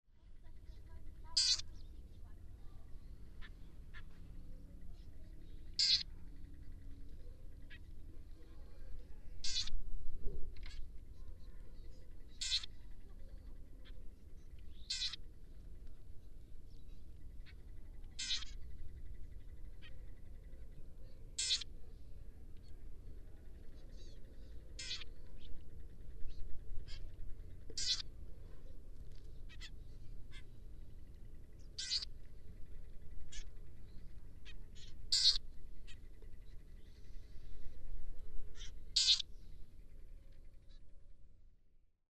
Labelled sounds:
Trumpeter Finch (Bucanetes githagineus)
- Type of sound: call
- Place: Los Molinos Reservoir, Fuerteventura, Canary Islands, Spain
- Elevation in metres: 130
- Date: 2023-12-08 12:30